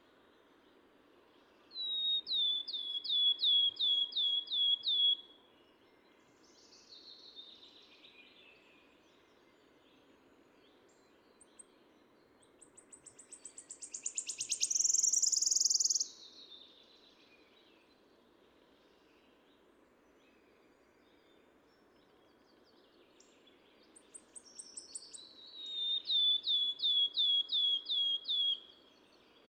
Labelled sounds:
Wood Warbler (Phylloscopus sibilatrix)
- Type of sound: song